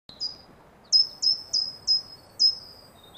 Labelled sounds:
Short-toed Treecreeper (Certhia brachydactyla)
- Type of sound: call
- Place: Dahme-Spreewald (near Heidesee), Brandenburg, Germany
- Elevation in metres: 50
- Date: 2015-03-04 08:10